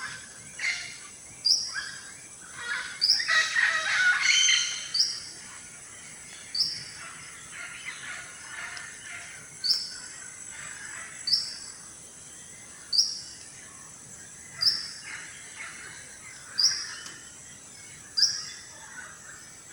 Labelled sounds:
Black-capped Pygmy Tyrant (Myiornis atricapillus)
- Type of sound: song